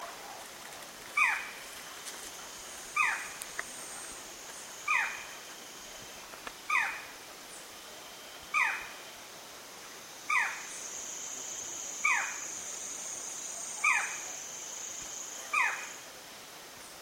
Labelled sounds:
Barred Forest Falcon (Micrastur ruficollis)
- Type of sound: call
- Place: Plataforma, San Martin, Peru
- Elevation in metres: 1600
- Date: 2014-09-02 09:15
- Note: Called from the edge of the forest